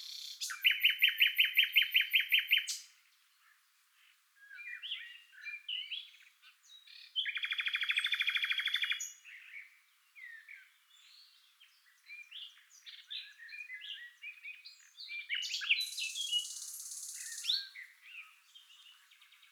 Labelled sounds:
Common Nightingale (Luscinia megarhynchos)
- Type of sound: song